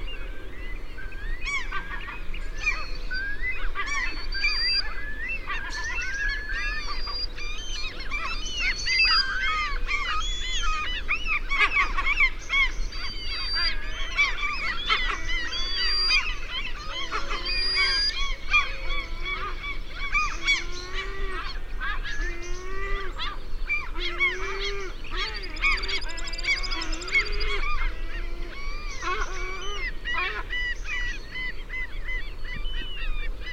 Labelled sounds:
Common Sandpiper (Actitis hypoleucos)